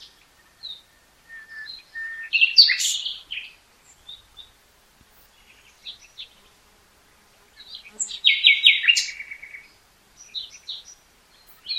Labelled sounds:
Common Nightingale (Luscinia megarhynchos)
- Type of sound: song